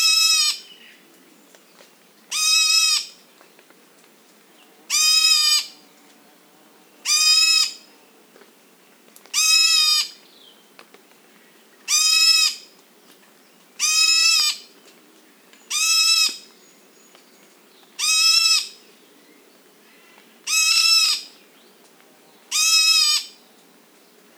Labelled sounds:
Black Bulbul (Hypsipetes leucocephalus)
- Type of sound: call